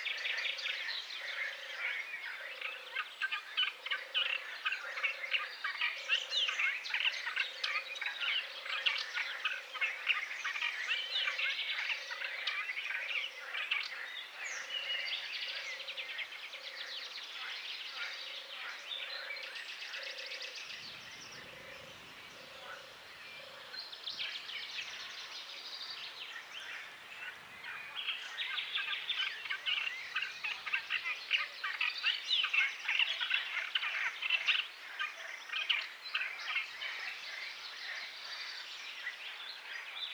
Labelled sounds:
Olive-tree Warbler (Hippolais olivetorum)
- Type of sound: song
- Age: adult
- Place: Lesvos, Skala Kallonis W of, Potamia Valley, Greece
- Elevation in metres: 30
- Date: 2023-05-01 09:08
- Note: Olive groves to the left side of river